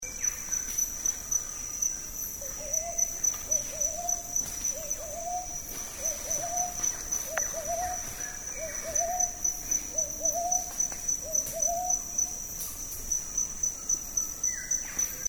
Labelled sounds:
Sultan's Cuckoo-Dove (Macropygia doreya)
- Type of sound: call
- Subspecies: albiceps
- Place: Foli, Halmahera, Indonesia
- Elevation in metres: 150
- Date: 2011-08-22 05:00
- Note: Probably a good species - M. albiceps